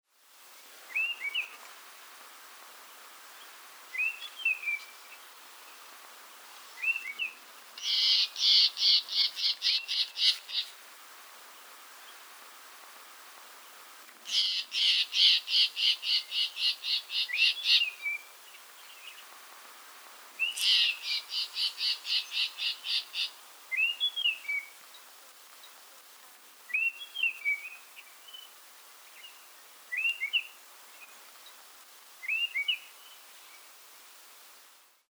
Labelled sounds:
Mocking Cliff Chat (Thamnolaea cinnamomeiventris)
- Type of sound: call, song
- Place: Buliisa, Bulisa, Western Region, Uganda
- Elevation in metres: 900
- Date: 2015-03-10 14:53
- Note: See XC288576. Habitat: accacia savanna